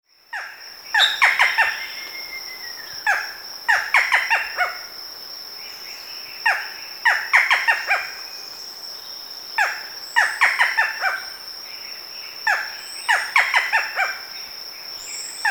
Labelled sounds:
Barred Forest Falcon (Micrastur ruficollis)
- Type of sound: song
- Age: adult
- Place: RPPN Serra Bonita, Camacan, Bahia., Brazil
- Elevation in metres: 850
- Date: 2017-05-10 08:00